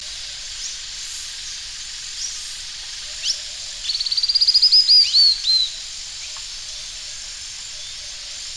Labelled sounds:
Brown Jacamar (Brachygalba lugubris)